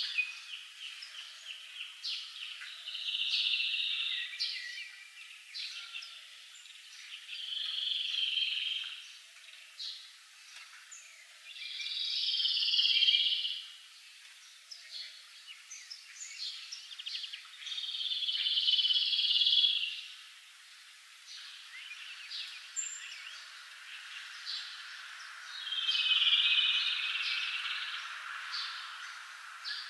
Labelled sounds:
Rufous-tailed Robin (Larvivora sibilans)